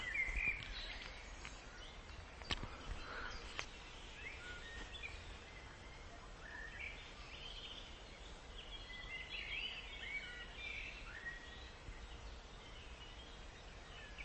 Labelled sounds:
Common Blackbird (Turdus merula)
- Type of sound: song
- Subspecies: merula
- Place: Kęty - wał przeciwpowodziowy (near Kęty), Powiat oświęcimski, Małopolskie, Poland
- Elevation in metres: 280
- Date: 2021-05-16 18:00